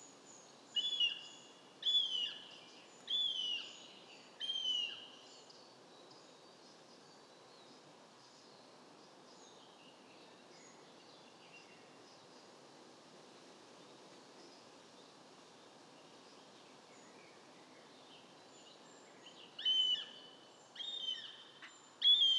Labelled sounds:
Northern Goshawk (Accipiter gentilis)
- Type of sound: begging call